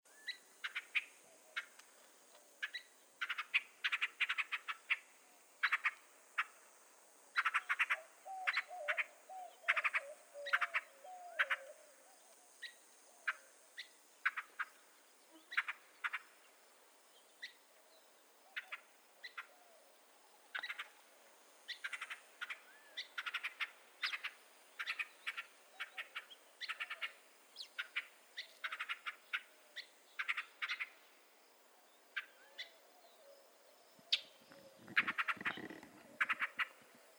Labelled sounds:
Curve-billed Thrasher (Toxostoma curvirostre)
- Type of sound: alarm call
- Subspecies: celsum
- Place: Portal, Arizona, United States
- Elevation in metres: 1400
- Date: 2012-06-17 18:12